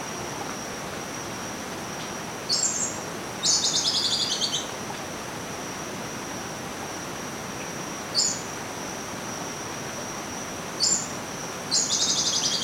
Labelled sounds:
Rufous-browed Tyrannulet (Phylloscartes superciliaris)